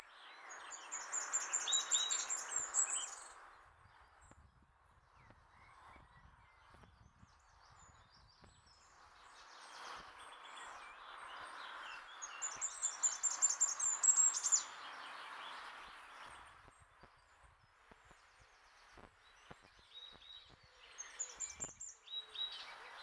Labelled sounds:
Goldcrest (Regulus regulus)
- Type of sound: song
- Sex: male
- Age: adult
- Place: Plévin, Côtes-d'Armor, Bretagne, France
- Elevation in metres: 190
- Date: 2020-05-16 10:00